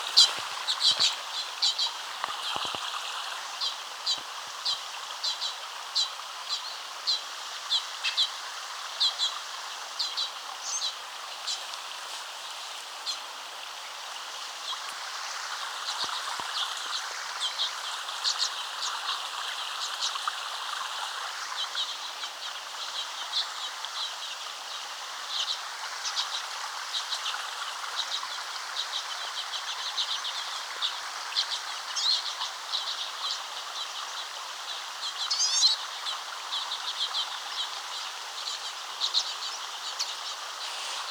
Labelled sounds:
Common Redpoll (Acanthis flammea)
- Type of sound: call, flight call
- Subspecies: rostrata
- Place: Southern Region, Iceland
- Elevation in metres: 110
- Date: 2018-08-14 08:00